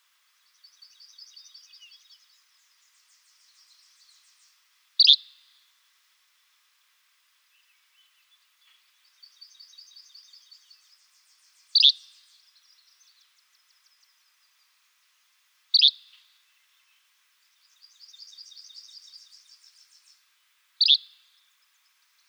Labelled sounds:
Yellow-bellied Flycatcher (Empidonax flaviventris)
- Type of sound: song